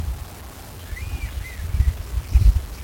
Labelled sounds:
Crested Honey Buzzard (Pernis ptilorhynchus)
- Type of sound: call
- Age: adult, uncertain
- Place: Dhanpuri, Panchmahal, Gujarat, India
- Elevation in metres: 120
- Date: 2021-02-20 10:30